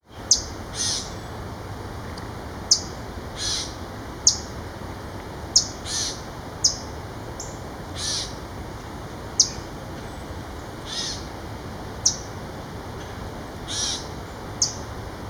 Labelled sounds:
Blackpoll Warbler (Setophaga striata)
- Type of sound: call
- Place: East Norriton Township (near Norristown), Montgomery County, Pennsylvania, United States
- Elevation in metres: 50
- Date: 2016-10-10 11:36